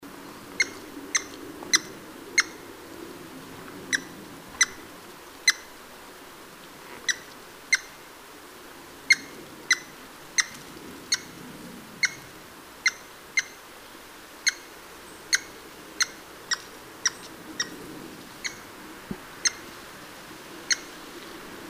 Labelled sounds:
Grey-headed Woodpecker (Picus canus)
- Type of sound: call
- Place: Muráň, Slovakia
- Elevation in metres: 400
- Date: 2010-09-30 14:00
- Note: male bird seen